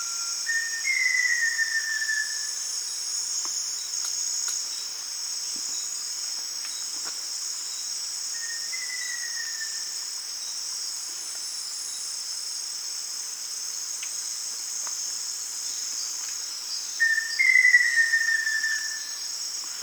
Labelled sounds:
Black-faced Antthrush (Formicarius analis)
- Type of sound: song